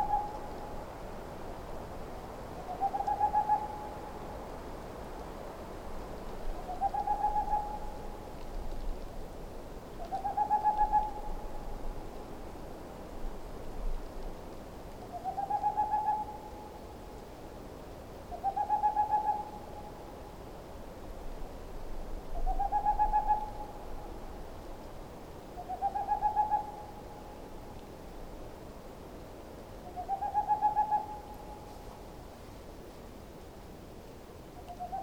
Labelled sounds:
Boreal Owl (Aegolius funereus)
- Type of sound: song